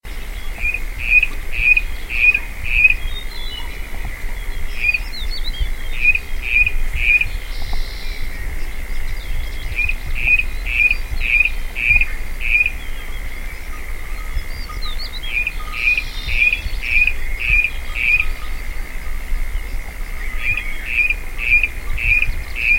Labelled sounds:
Sichuan Bush Warbler (Locustella chengi)
- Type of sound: song
- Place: Hunan province Hu Ping Shan, China
- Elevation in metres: 1500
- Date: 2010-05-25